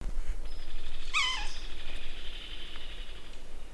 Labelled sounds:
Red-breasted Sapsucker (Sphyrapicus ruber)
- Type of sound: call
- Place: Haskell Peak Road, Tahoe National Forest (near Calpine), Sierra, California, United States
- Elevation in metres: 2100
- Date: 2012-06-22 06:55